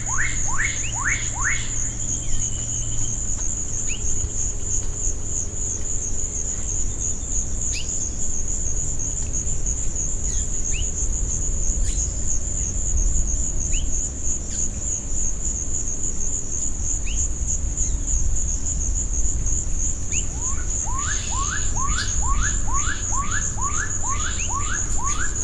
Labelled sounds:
Black-capped Donacobius (Donacobius atricapilla)